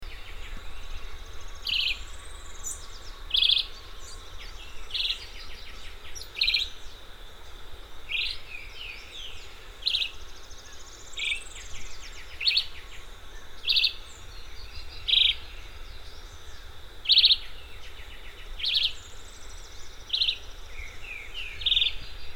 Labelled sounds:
Red-eyed Vireo (Vireo olivaceus)
- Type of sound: song
- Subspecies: diversus
- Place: Forestal Belga (Cruce Caballero), San Pedro, Misiones, Argentina
- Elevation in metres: 420
- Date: 2019-10-12 10:00
- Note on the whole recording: BLL518-22 "AVES ARGENTINAS/AOP Inventario Fauna"